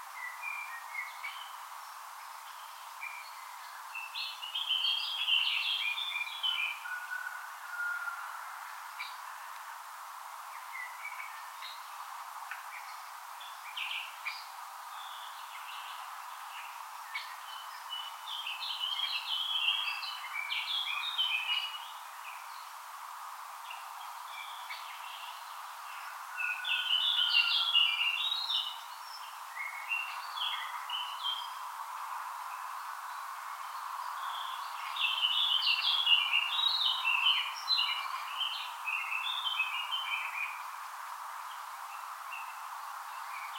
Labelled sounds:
Eurasian Blackcap (Sylvia atricapilla)
- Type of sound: song